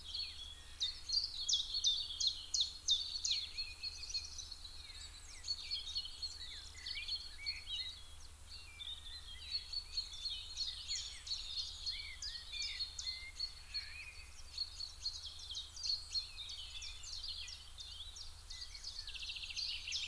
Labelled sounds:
Common Chiffchaff (Phylloscopus collybita)
- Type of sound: song